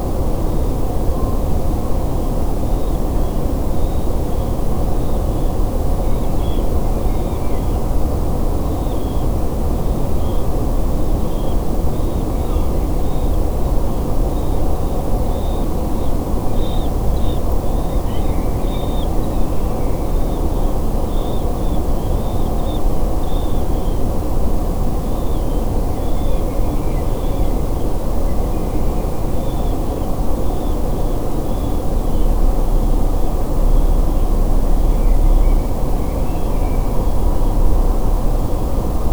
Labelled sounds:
Dunlin (Calidris alpina)
- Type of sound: nocturnal flight call
- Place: Great Britain (near Highbridge), Somerset, England, United Kingdom
- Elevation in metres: 10
- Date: 2023-02-20 04:18
- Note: Sounds familiar but I cannot pinpoint it